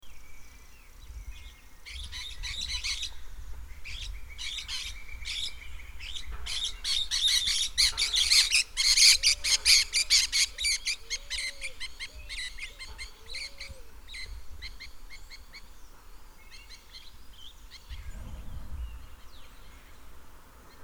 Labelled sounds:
Maroon-bellied Parakeet (Pyrrhura frontalis)
- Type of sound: call
- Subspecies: chiripepe
- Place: Forestal Belga (Cruce Caballero), San Pedro, Misiones, Argentina
- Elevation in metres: 420
- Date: 2019-10-14 10:00
- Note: BLL524-11 "AVES ARGENTINAS/AOP Inventario Fauna"